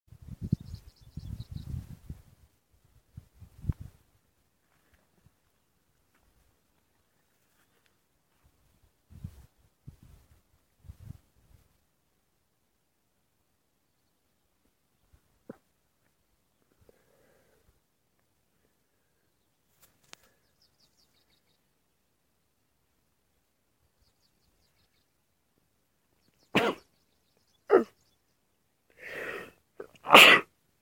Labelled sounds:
Dead Sea Sparrow (Passer moabiticus)
- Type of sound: song
- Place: Dihok, Duhok, Duhok, Iraq
- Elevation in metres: 500
- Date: 2016-04-23 12:00